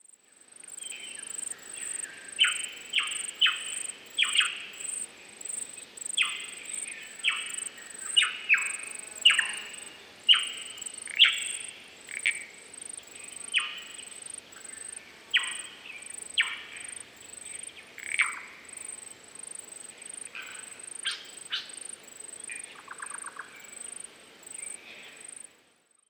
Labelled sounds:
White-eared Honeyeater (Nesoptilotis leucotis)
- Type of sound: song
- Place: Kanangra, New South Wales, Australia
- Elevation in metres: 1300
- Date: 2013-06-12 09:30